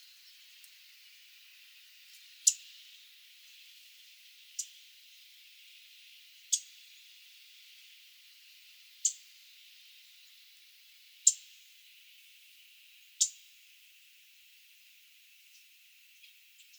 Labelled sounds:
Townsend's Warbler (Setophaga townsendi)
- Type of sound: call